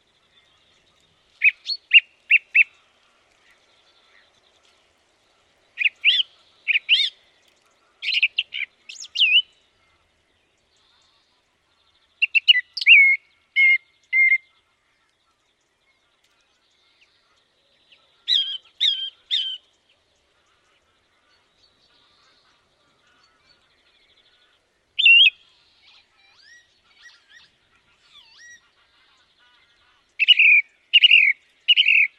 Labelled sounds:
Song Thrush (Turdus philomelos)
- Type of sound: song